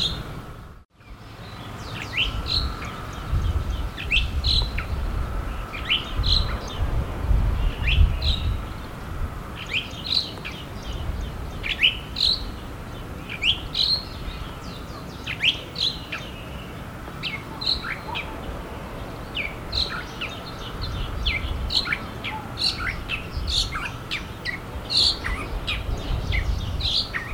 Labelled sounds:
San Cristobal Mockingbird (Mimus melanotis)
- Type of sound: song